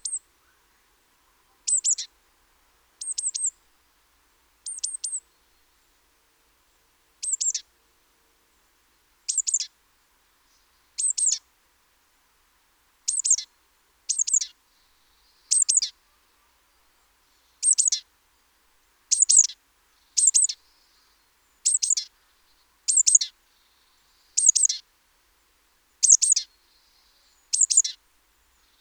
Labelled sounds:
Great Tit (Parus major)
- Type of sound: song